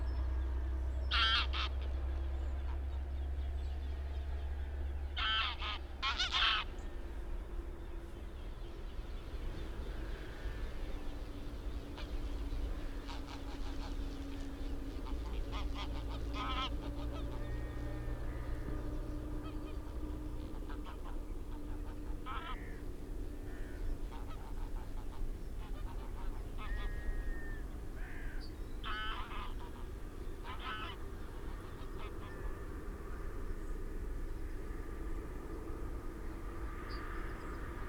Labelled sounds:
Greylag Goose (Anser anser)
- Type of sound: flight call